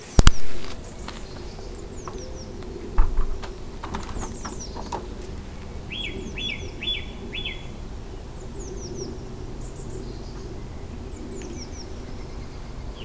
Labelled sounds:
Song Thrush (Turdus philomelos)
- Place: Great Britain (near Loughborough), Leicestershire, England, United Kingdom
- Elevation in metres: 80
- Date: 2019-04-16 14:30
- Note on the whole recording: Song thrush and nuthatch (?) heard in a wood